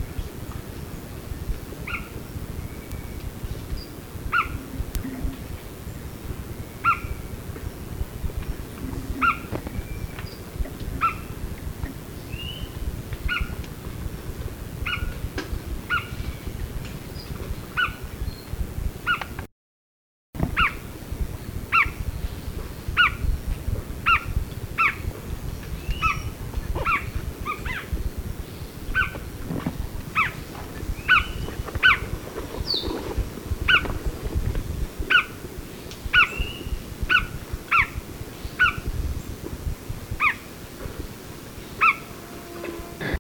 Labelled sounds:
Plain Antvireo (Dysithamnus mentalis)
- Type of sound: contact note